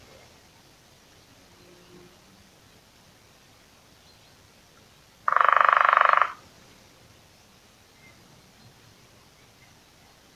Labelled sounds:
Lesser Spotted Woodpecker (Dryobates minor)
- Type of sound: drumming